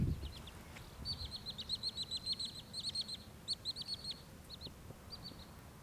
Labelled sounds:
Wood Sandpiper (Tringa glareola)
- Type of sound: flight call
- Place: Gmina Krzywiń (near Jerka), Kościan County, Greater Poland Voivodeship, Poland
- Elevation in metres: 70
- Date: 2021-08-10 10:38